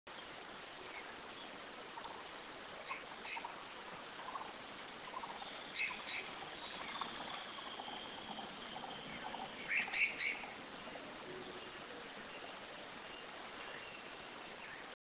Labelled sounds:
Nacunda Nighthawk (Chordeiles nacunda)
- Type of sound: flight call
- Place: Eldorado, Mato Grosso do Sul state, Brazil
- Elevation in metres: 340
- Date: 2007-10-11 17:10